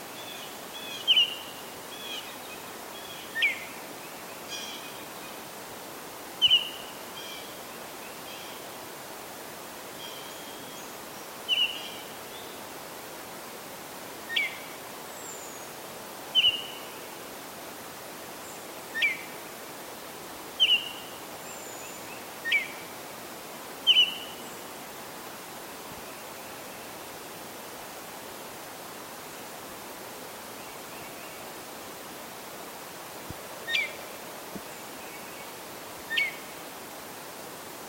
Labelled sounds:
Baltimore Oriole (Icterus galbula)
- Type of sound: subsong?
- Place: Brinton Brook Sanctuary, Croton, New York, United States
- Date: 2013-05-04 10:00